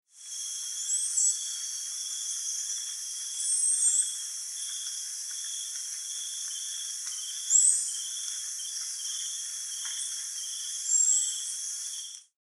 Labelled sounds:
Orange-breasted Fruiteater (Pipreola jucunda)
- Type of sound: call
- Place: RNA Las Tangaras near Carmen del Atrato, Antioquia, Colombia
- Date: 2011-02-08 16:00